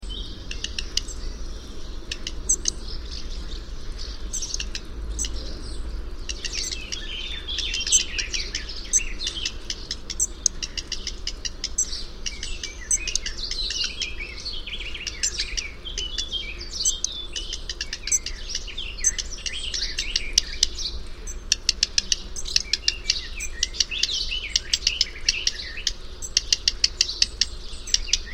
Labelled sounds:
Black Redstart (Phoenicurus ochruros)
- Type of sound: song
- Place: Auroux, Lozère, Occitanie, France
- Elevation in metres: 1100
- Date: 2018-07-16 08:00